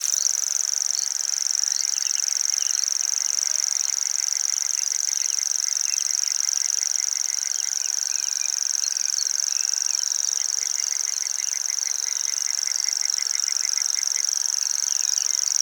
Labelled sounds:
Common Grasshopper Warbler (Locustella naevia)
- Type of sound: song
- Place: Chrząstowice, Opole Voivodeship, Poland
- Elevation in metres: 160
- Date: 2023-05-21 21:09